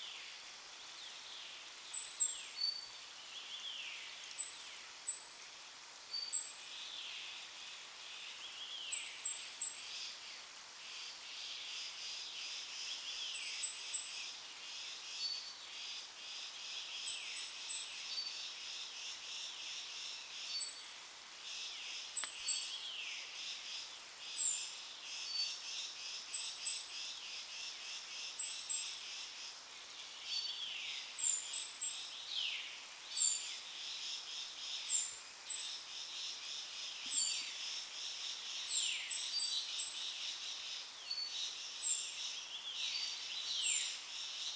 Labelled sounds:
Snowy-browed Flycatcher (Ficedula hyperythra)
- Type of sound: song